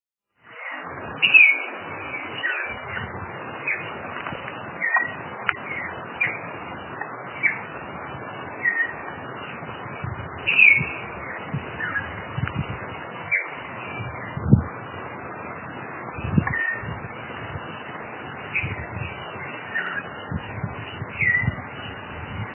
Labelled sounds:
Rosy Thrush-tanager (Rhodinocichla rosea)
- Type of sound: song
- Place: cordoncillo de volcan de Puntarenas, Costa Rica
- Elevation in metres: 750
- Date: 2016-04-17 07:00